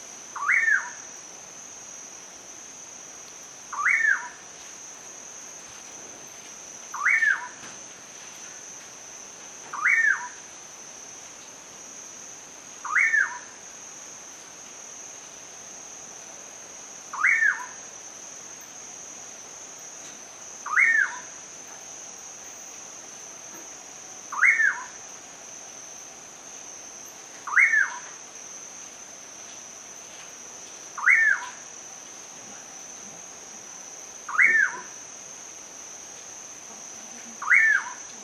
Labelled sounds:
Pauraque (Nyctidromus albicollis)
- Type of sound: song
- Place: Santa Rita do Novo Destino, Goiás, Chácara Jayrson, Brazil
- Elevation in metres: 500
- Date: 2022-07-30 19:07